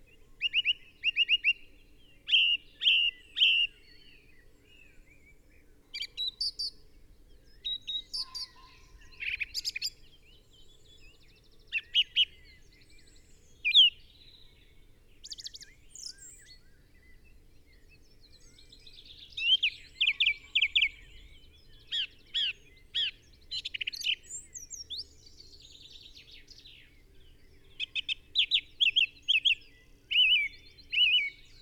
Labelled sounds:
Song Thrush (Turdus philomelos)
- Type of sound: song